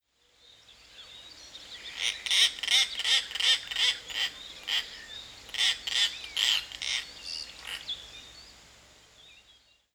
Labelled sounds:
European Roller (Coracias garrulus)
- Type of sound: call
- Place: Manduel, Gard, Occitanie [Localisation communale], France
- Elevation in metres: 50
- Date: 2020-05-27 19:30